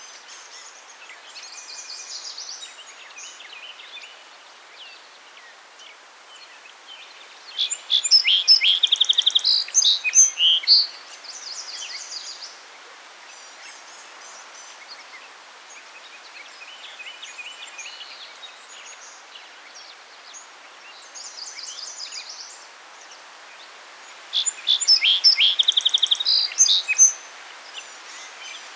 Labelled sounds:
Song Sparrow (Melospiza melodia)
- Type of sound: song